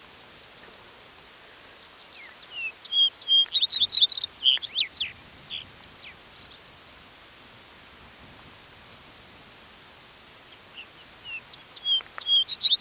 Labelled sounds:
Vesper Sparrow (Pooecetes gramineus)
- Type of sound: song
- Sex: male
- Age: adult
- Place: Reed Flat, Inyo County, California, United States
- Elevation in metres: 3100
- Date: 2022-05-24 09:30